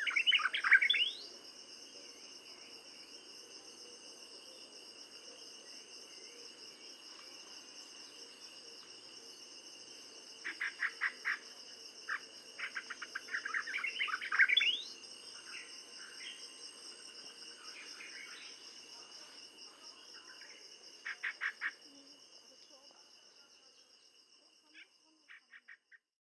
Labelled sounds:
Little Greenbul (Eurillas virens)
- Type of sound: song